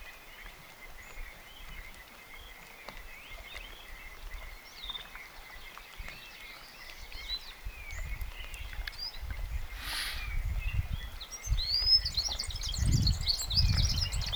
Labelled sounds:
Cape Canary (Serinus canicollis)
- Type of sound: call